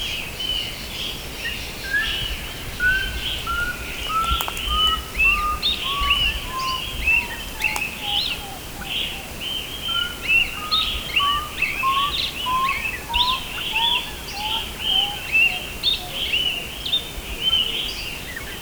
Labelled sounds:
Moustached Turca (Pteroptochos megapodius)
- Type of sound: song
- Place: Olmue, Marga Marga, Valparaíso, Chile
- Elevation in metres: 440
- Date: 2023-01-04 07:00